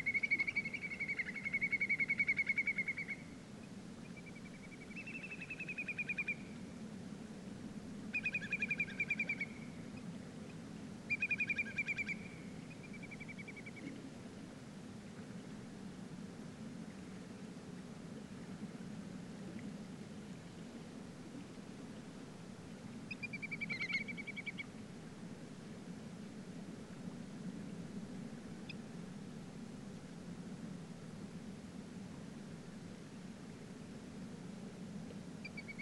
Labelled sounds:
Eurasian Whimbrel (Numenius phaeopus)
- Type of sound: nocturnal flight call